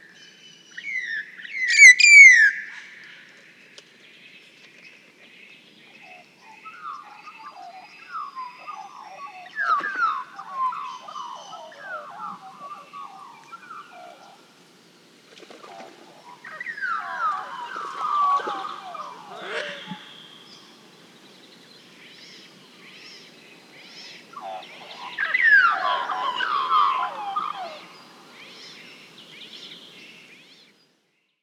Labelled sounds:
Australian Magpie (Gymnorhina tibicen)